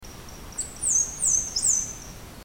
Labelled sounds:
Choco Vireo (Vireo masteri)
- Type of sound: song
- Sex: male
- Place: Cristal, Esmeraldas, Ecuador
- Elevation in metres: 1500
- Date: 2010-05-27 8:00